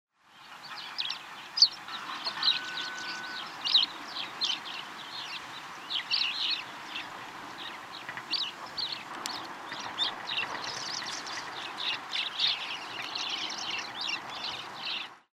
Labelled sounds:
Chestnut-backed Sparrow-Lark (Eremopterix leucotis)
- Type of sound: call
- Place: Etosha National Park, Namibia
- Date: 2016-11-15 8:30